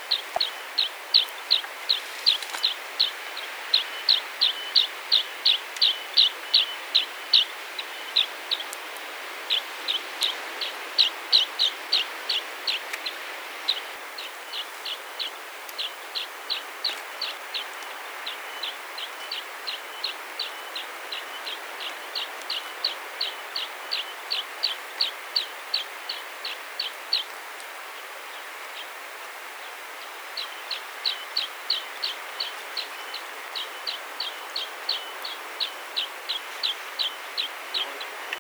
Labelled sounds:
Alpine Accentor (Prunella collaris)
- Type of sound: call